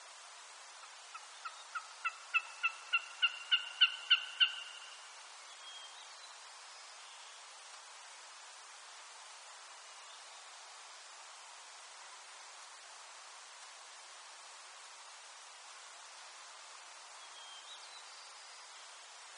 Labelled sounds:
Wilson's Snipe (Gallinago delicata)
- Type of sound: call